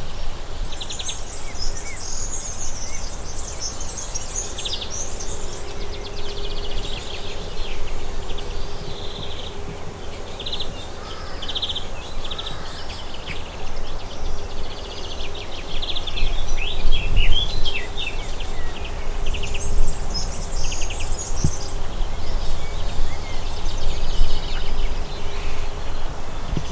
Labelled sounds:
European Serin (Serinus serinus)
- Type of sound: song